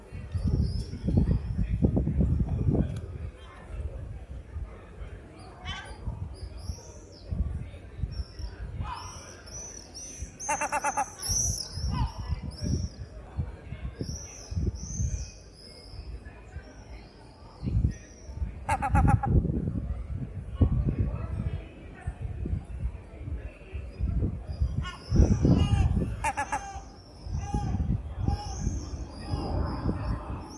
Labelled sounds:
Common Swift (Apus apus)
- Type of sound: flight call
- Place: Napoli, Città Metropolitana di Napoli, Campania, Italy
- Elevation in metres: 0
- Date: 2017-05-29 20:21